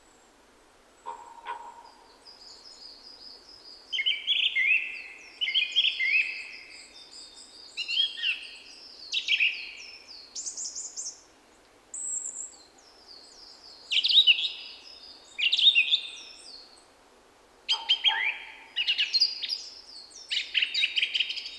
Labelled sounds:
Song Thrush (Turdus philomelos)
- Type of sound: song